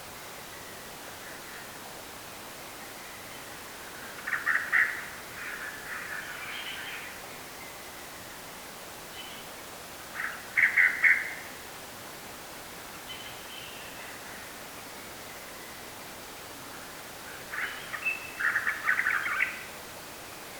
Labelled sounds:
Little Greenbul (Eurillas virens)
- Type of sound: song